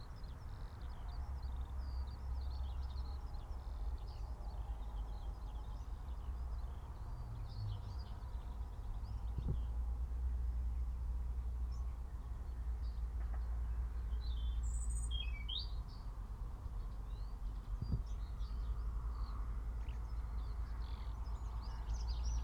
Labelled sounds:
Dunnock (Prunella modularis)